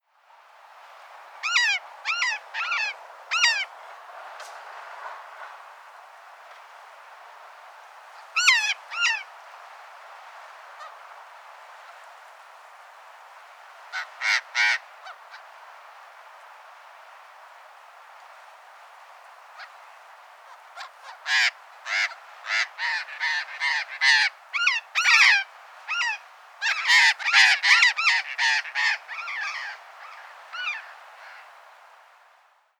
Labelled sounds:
Burrowing Parrot (Cyanoliseus patagonus)
- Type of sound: begging call
- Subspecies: bloxami
- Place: La correana, Termas del Flaco, Colchagua, VI Región, Chile
- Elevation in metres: 1400
- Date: 2017-01-15 15:00
- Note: A pair of burrowing parrot were perched on a tree, relaxed singing these calls. I was recording hid inside a car